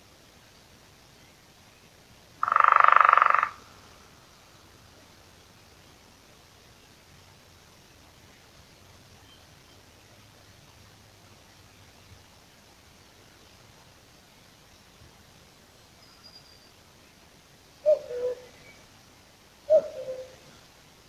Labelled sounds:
Lesser Spotted Woodpecker (Dryobates minor)
- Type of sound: drumming